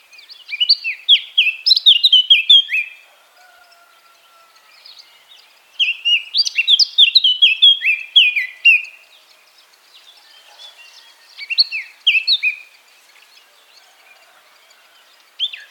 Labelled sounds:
Eurasian Blackcap (Sylvia atricapilla)
- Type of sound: song